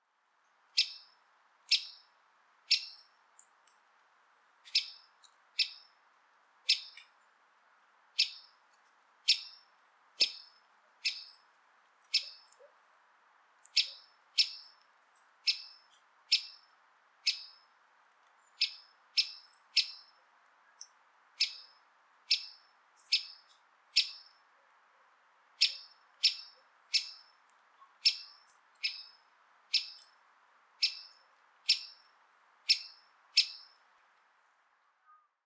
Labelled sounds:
Great Spotted Woodpecker (Dendrocopos major)
- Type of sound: call
- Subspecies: pinetorum
- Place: Oudergem/Roue-Cloitre, Brussel, Belgium
- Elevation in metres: 80
- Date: 2021-11-28 16:00
- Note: Calling persistently from near top of a tree